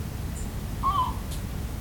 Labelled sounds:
Eurasian Bittern (Botaurus stellaris)
- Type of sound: Nocturnal flight call, flight call
- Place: Châlons-en-Champagne, Marne, Grand Est, France
- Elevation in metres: 90
- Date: 2018-10-09 02:30